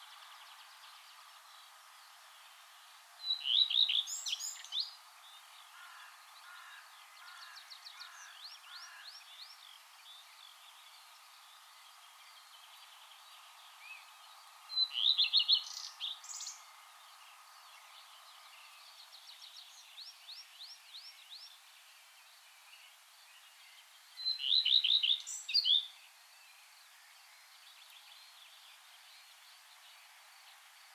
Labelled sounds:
Common Redstart (Phoenicurus phoenicurus)
- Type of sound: song
- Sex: male
- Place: Deelen, Ede, Gelderland, Netherlands
- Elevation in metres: 70
- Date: 2016-05-25 13:30